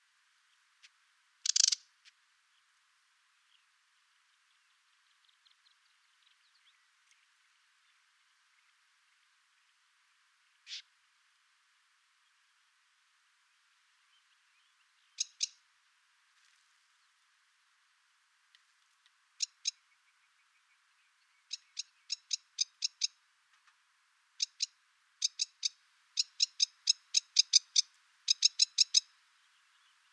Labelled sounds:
Sedge Warbler (Acrocephalus schoenobaenus)
- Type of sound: call, song
- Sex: male
- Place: Kautokeino kommune, Finnmark, Norway
- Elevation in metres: 320
- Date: 2007-06-22 07:00